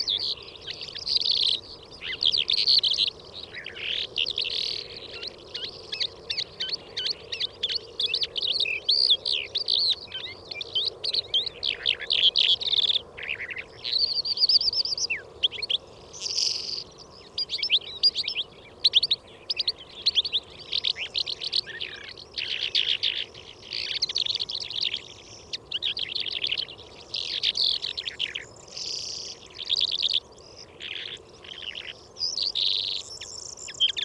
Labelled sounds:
Calandra Lark (Melanocorypha calandra)